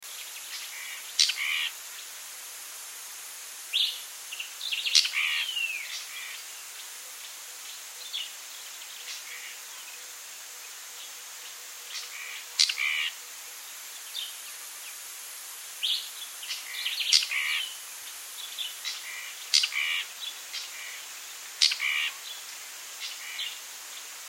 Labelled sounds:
Black-backed Puffback (Dryoscopus cubla)
- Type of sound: call
- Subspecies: hamatus
- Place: Mission Rocks, Isimangaliso Wetland Park, South Africa
- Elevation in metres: 20
- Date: 2010-01-06 11:01